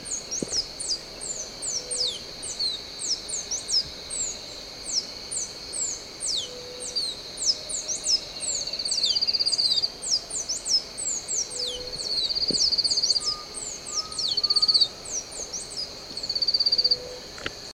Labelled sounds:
Black-throated Hermit (Phaethornis atrimentalis)
- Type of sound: song